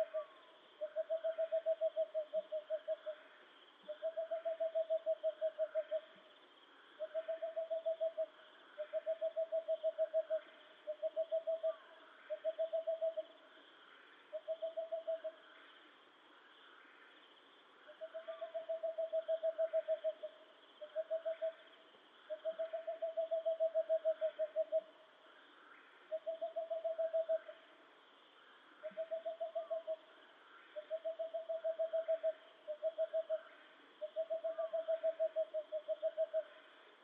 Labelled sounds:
Whiskered Screech Owl (Megascops trichopsis)
- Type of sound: song